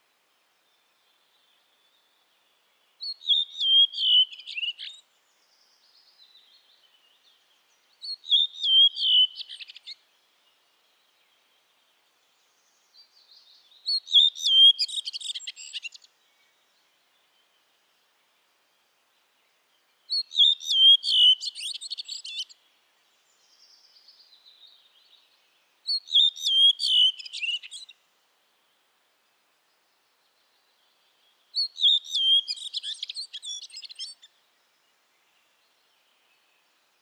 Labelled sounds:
Redwing (Turdus iliacus)
- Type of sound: song